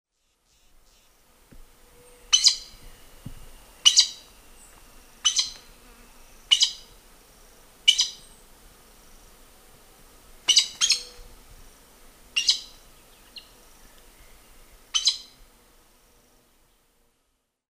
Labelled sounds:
Black-necked Aracari (Pteroglossus aracari)
- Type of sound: call
- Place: Fazenda Santa Maria, Mata de São João, Bahia., Brazil
- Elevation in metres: 96
- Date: 2015-03-09 09:00